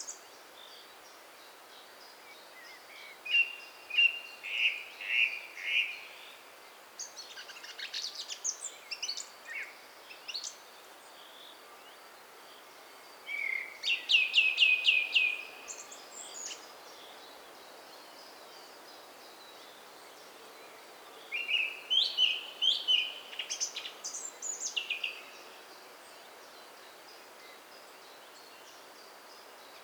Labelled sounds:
Song Thrush (Turdus philomelos)
- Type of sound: song